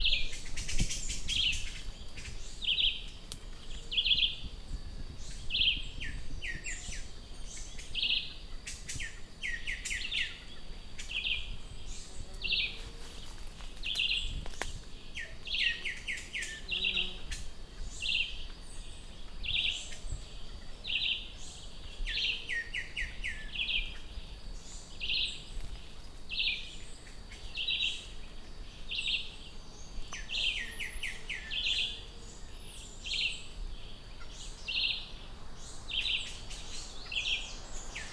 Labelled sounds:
Red-eyed Vireo (Vireo olivaceus)
- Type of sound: song
- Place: Reserva Biológica Municipal Poço D'Anta, Juiz de Fora, MG., Brazil
- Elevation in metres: 850
- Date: 2015-01-25 05:51